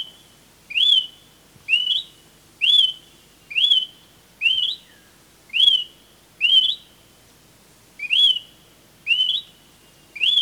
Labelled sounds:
Smoke-colored Pewee (Contopus fumigatus)
- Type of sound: dawn song